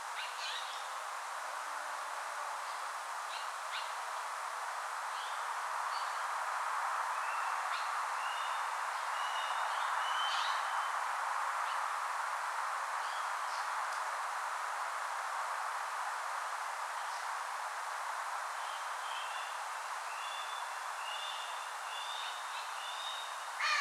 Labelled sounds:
Harris's Hawk (Parabuteo unicinctus)
- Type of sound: call